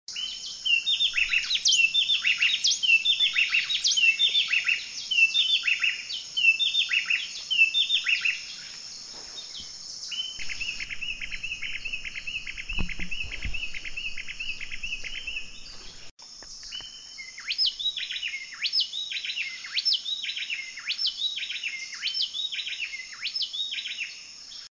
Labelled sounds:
Bay Wren (Cantorchilus nigricapillus)
- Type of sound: Song
- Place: Damani Wetlands, Panama
- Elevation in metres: 5
- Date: 2011-10-29